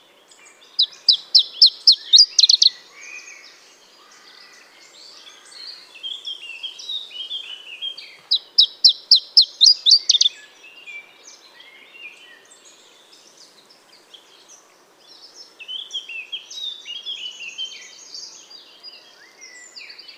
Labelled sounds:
Iberian Chiffchaff (Phylloscopus ibericus)
- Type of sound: Song